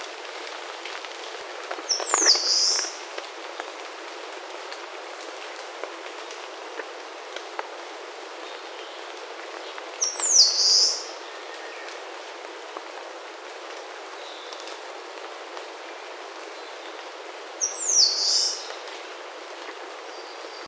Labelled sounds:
Eastern Crowned Warbler (Phylloscopus coronatus)
- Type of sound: song